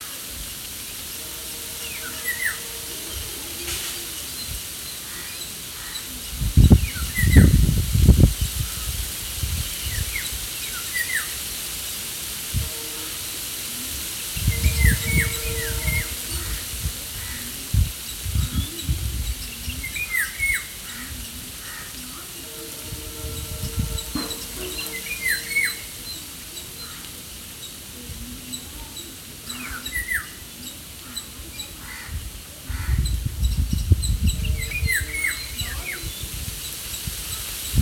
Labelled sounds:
Indian Golden Oriole (Oriolus kundoo)
- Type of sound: song
- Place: Thailavaram, Kanchipuram, Tamil Nadu, India
- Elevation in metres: 50
- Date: 2018-05-09 09:30
- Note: Two males singing from the same tree. It was a windy day